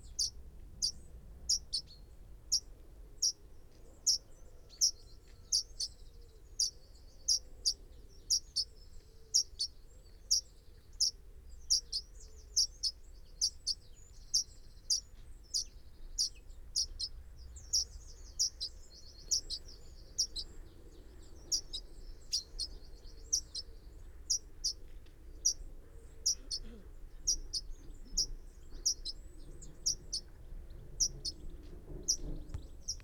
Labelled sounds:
Yellowhammer (Emberiza citrinella)
- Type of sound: call